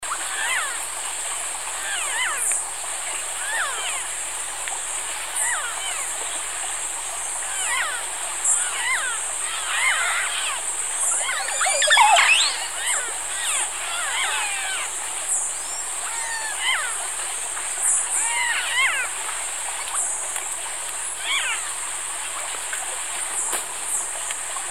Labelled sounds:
Montezuma Oropendola (Psarocolius montezuma)
- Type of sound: call
- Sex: female, male
- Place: La Selva Biological Station, Costa Rica
- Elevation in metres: 60
- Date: 1989-02-19 16:30
- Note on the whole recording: Recording of contact calls between males and females, described as a "conversation" among the birds. Advertising call. Appended to the recording is a conversation among Theodore Parker III, Mickey Willis, and myself discussing the first part of this same recording. Ted, Mickey and I were listening to this recording in my parents' living room in Baton Rouge, Louisiana, while I recorded our conversation discussing it. I was explaining certain things to Mickey, and Ted was explaining certain things to both Mickey and myself. The recording was made using a Marantz tape cassette recorder and a Sennheiser electret microphone, by a stream under a large tree, where several birds were perched and hopping around. I have long been fascinated by the fairy-like voices of the birds on this recording, who were conversing and occasionally erupting into the famous, explosive song of the Icterid